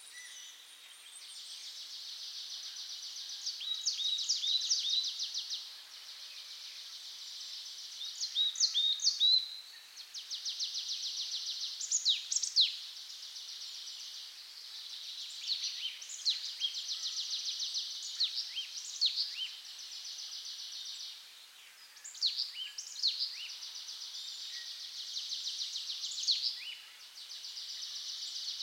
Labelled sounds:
Marsh Tit (Poecile palustris)